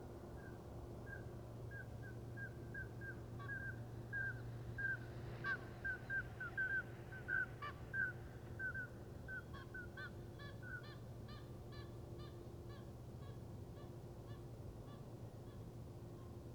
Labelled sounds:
Common Scoter (Melanitta nigra)
- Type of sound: nocturnal flight call
- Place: Landerneau, Finistère, Bretagne, France
- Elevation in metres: 70
- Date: 2022-04-03 23:43